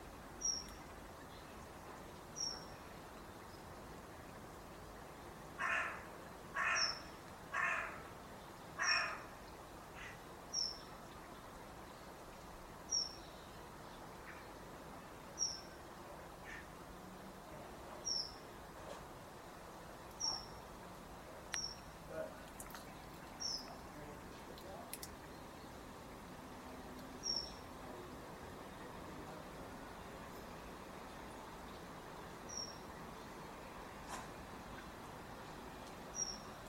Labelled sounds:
Dunnock (Prunella modularis)
- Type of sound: begging call